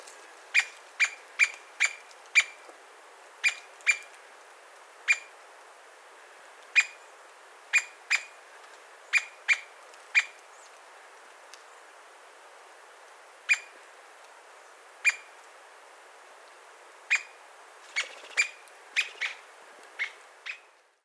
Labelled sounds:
White-backed Woodpecker (Dendrocopos leucotos)
- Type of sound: call
- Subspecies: lilfordi
- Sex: female
- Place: Arrondissement d'Oloron-Sainte-Marie (near Larrau), Pyrénées-Atlantiques, Nouvelle-Aquitaine, France
- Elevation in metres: 1200
- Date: 2021-10-14 09:30